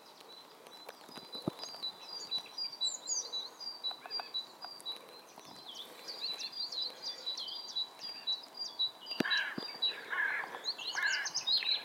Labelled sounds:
Willow Warbler (Phylloscopus trochilus)
- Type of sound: song